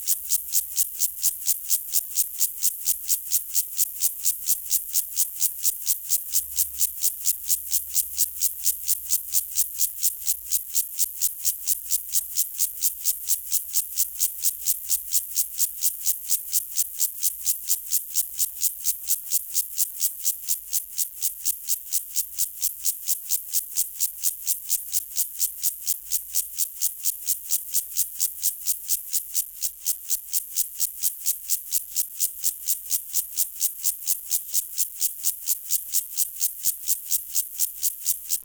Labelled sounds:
Gomphocerus sibiricus